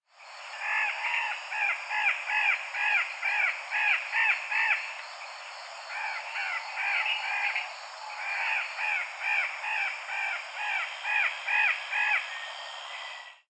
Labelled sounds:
Blue-headed Macaw (Primolius couloni)
- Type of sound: call
- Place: Manu Amazonia Lodge, Cuzco, Peru
- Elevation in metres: 200
- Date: 2009-07-21 16:30
- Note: ID certainty 100%. (Archiv. tape 542 side A track 139 seq. A)